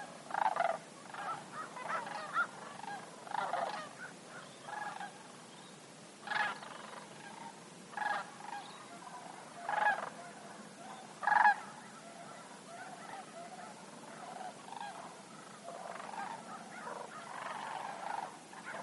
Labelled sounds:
Sandhill Crane (Antigone canadensis)
- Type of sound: call